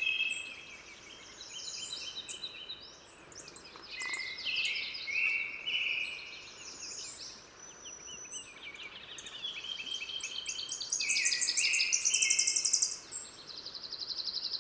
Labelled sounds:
Tennessee Warbler (Leiothlypis peregrina)
- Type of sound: song